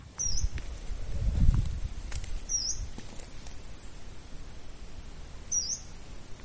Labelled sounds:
Yellow-browed Warbler (Phylloscopus inornatus)
- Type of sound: call
- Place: Abay, Spain
- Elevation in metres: 800
- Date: 2022-10-15 16:00